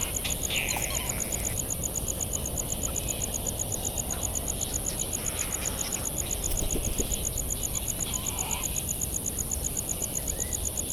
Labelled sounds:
Bonin Petrel (Pterodroma hypoleuca)